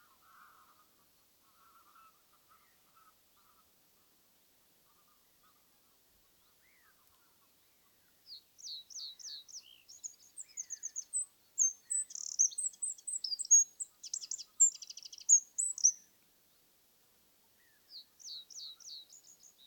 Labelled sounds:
Eurasian Wren (Troglodytes troglodytes)
- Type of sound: subsong